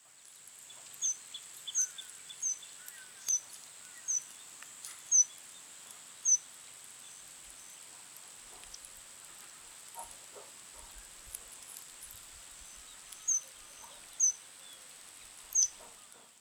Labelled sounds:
Red Avadavat (Amandava amandava)
- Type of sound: call
- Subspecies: punicea
- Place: Ban Na Khouay, Vientiane Prefecture, Laos
- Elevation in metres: 170
- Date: 2024-01-16 08:00